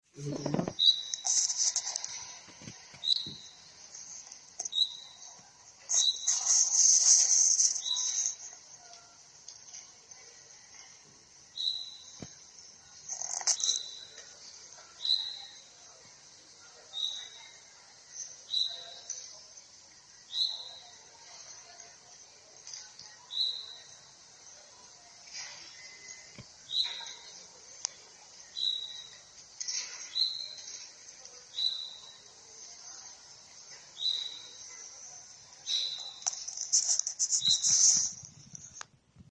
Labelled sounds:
Common Chaffinch (Fringilla coelebs)
- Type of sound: call
- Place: HERSTAL Rue des Ecoles (near Herstal), Liège, Wallonie, Belgium
- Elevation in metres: 60
- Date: 2018-03-30 13:30
- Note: Recording taken with a smartphone, no modification. Urban area, bird perched in a high birch